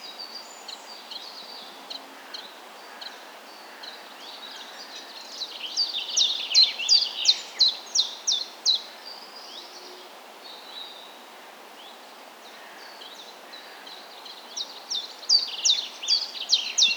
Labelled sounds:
Common Chiffchaff (Phylloscopus collybita)
- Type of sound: song